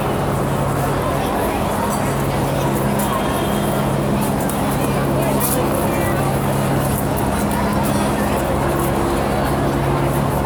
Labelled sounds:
Silver Gull (Chroicocephalus novaehollandiae)
- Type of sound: call